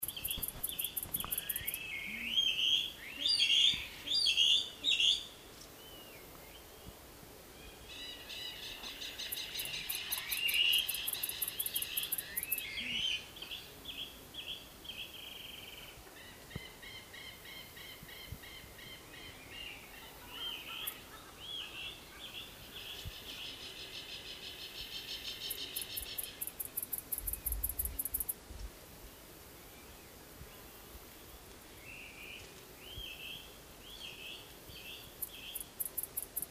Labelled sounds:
Plumbeous Rail (Pardirallus sanguinolentus)
- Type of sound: call
- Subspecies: landbecki
- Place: Las Mellizas Wetland, Los Angeles, Chile
- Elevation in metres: 300
- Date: 2010-02-26 11:00
- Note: Chilean name: Pidén